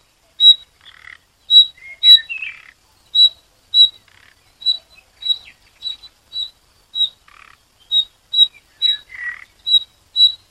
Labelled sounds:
Common Nightingale (Luscinia megarhynchos)
- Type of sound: call